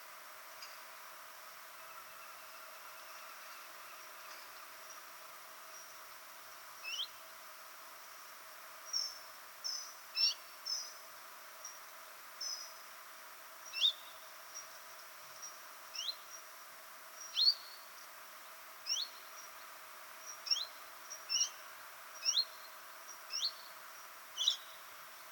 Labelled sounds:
Common Chiffchaff (Phylloscopus collybita)
- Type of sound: call